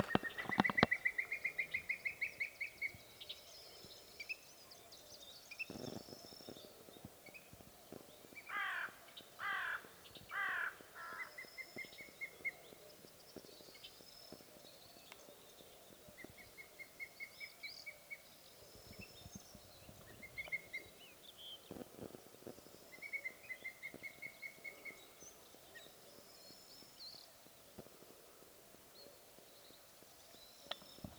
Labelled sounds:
Booted Eagle (Hieraaetus pennatus)
- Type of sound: call
- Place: Aliste (near Abejera), Zamora, Castilla y León, Spain
- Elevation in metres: 800
- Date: 2024-04-04 09:30